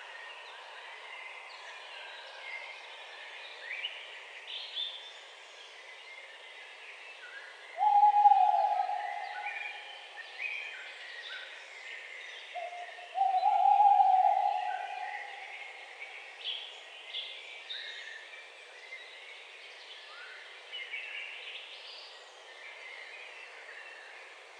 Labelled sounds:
Tawny Owl (Strix aluco)
- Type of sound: song